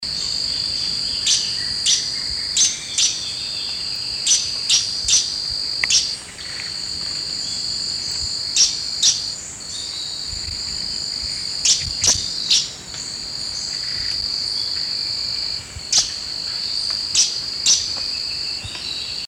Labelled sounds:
Wedge-billed Woodcreeper (Glyphorynchus spirurus)
- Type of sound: call
- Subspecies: castelnaudii
- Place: Orellana: 'Maxus' road km 37 (27 km SSE Pompeya), Ecuador
- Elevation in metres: 250
- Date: 1994-11-07 06:35